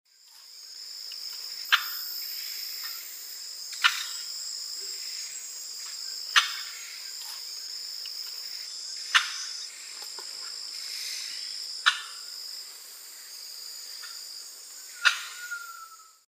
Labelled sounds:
Crested Oropendola (Psarocolius decumanus)
- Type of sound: call
- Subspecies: decumanus
- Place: Orellana: 'Yuturi Lodge', s-bank Río Napo, Ecuador
- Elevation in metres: 220